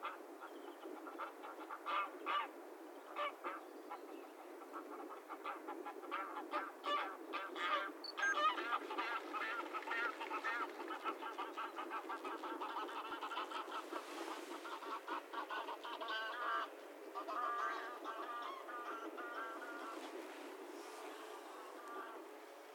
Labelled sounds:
Greylag Goose (Anser anser)